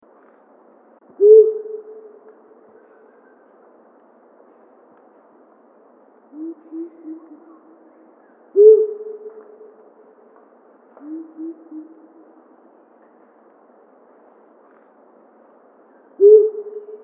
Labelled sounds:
Ivory-billed Coucal (Centropus menbeki)
- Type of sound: song
- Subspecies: menbeki
- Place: Nimbokrang, Indonesia
- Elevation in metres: 40
- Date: 2009-07-30